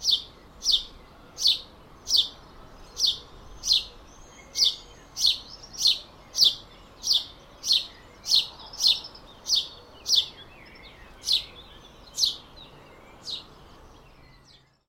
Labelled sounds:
House Sparrow (Passer domesticus)
- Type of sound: song